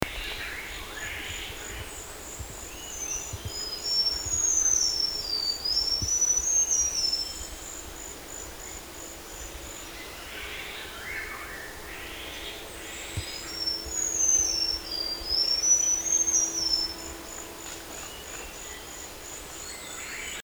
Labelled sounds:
Rufous-browed Flycatcher (Anthipes solitaris)
- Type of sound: song
- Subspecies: malayana
- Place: Telecom loop. Fraser's Hill (Bukit Fraser), Pahang, Malaysia
- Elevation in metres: 1300
- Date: 2022-06-03 07:00